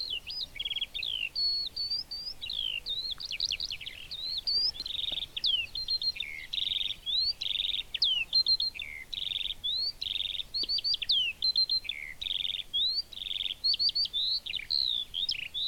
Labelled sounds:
Eurasian Skylark (Alauda arvensis)
- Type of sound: song